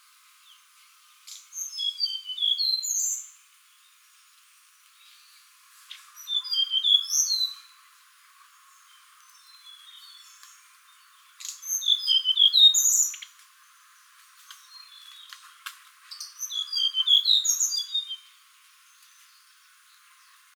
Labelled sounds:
Tickell's Blue Flycatcher (Cyornis tickelliae)